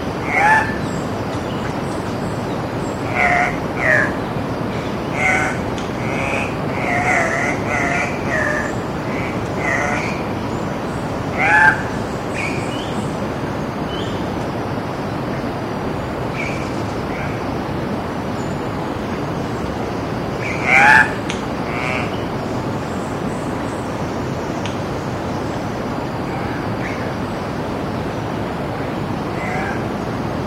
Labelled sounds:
Andean Cock-of-the-rock (Rupicola peruvianus)
- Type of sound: calling at lek